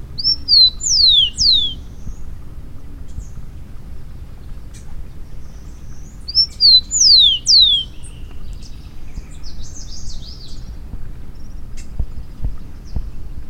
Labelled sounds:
Rufous-collared Sparrow (Zonotrichia capensis)
- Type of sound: song